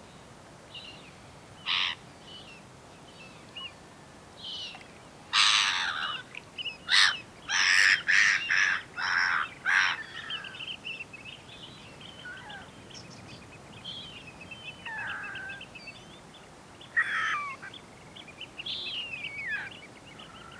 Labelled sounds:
Black-headed Gull (Chroicocephalus ridibundus)
- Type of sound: call